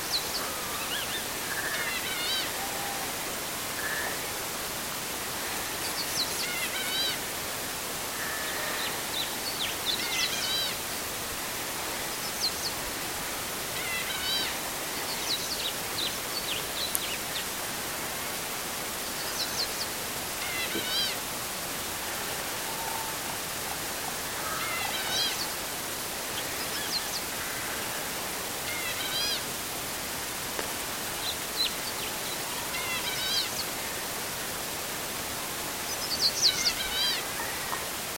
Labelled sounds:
Cinnamon-breasted Bunting (Emberiza tahapisi)
- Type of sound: call